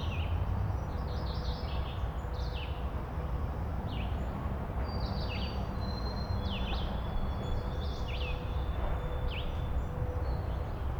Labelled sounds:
White-throated Sparrow (Zonotrichia albicollis)
- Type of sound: song